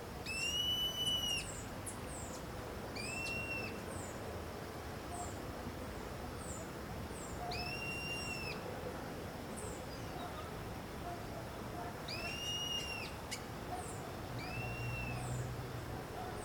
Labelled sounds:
Rusty-margined Flycatcher (Myiozetetes cayanensis)
- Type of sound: song